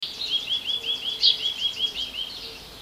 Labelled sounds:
Eurasian Nuthatch (Sitta europaea)
- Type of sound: call
- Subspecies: caesia
- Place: Parentis-en-Born, Landes forest, Aquitaine, France
- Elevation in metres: 40
- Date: 2013-04-16 13:00
- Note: Not modified recording. Call coming from a linden tree